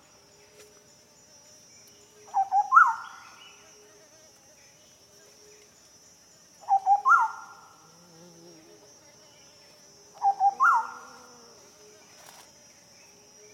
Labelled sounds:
Large Scimitar Babbler (Erythrogenys hypoleucos)
- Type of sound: call